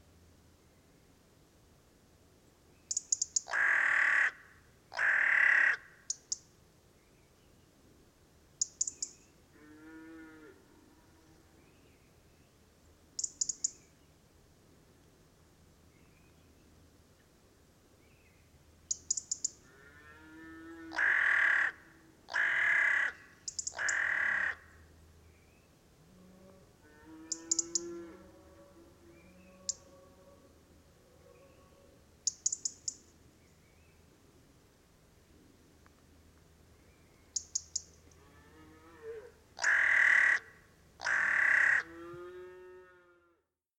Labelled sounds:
Carrion Crow (Corvus corone)
- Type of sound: call